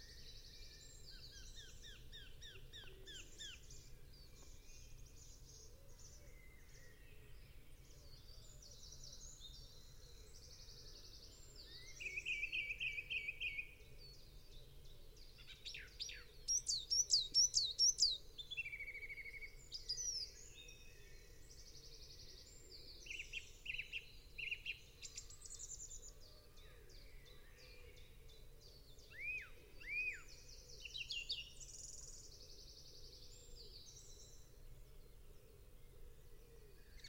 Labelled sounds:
Coal Tit (Periparus ater)
- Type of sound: song